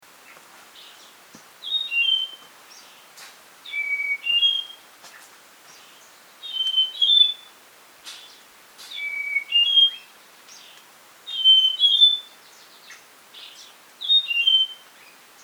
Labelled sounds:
Slaty-backed Nightingale-Thrush (Catharus fuscater)
- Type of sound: song
- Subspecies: fuscater
- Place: Utuana NR, Loja, Ecuador
- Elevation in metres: 2500
- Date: 2018-03-27